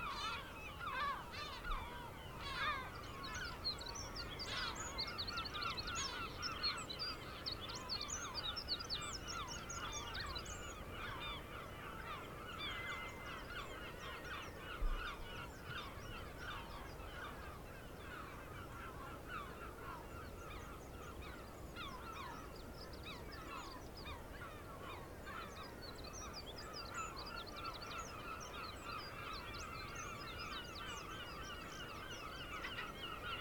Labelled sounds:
European Herring Gull (Larus argentatus)